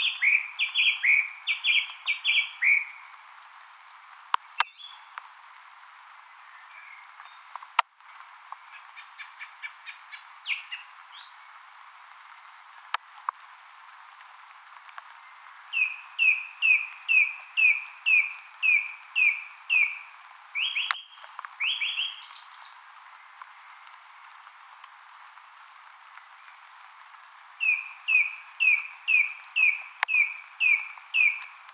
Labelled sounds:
Song Thrush (Turdus philomelos)
- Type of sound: song